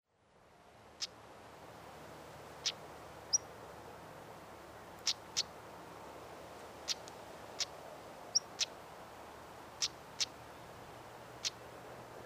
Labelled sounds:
European Stonechat (Saxicola rubicola)
- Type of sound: call
- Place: Dawlish Warren National Nature Reserve, Devon, United Kingdom
- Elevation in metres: 0
- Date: 2016-07-31 17:30